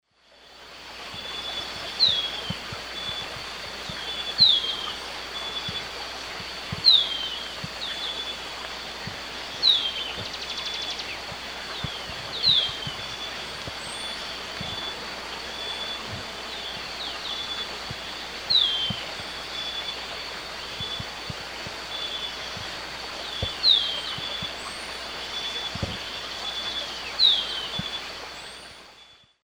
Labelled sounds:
Golden-faced Tyrannulet (Zimmerius chrysops)
- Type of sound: call
- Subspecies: chrysops
- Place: Napo: km 11.6 Narupa-Loreto road, Ecuador
- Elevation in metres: 1350